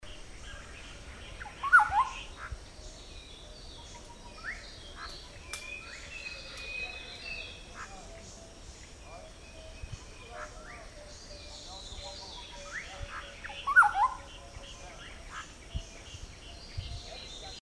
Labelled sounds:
Black-headed Oriole (Oriolus larvatus)
- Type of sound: call
- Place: Santa Ambuleia, Angola
- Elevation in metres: 130
- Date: 2019-11-07 08:30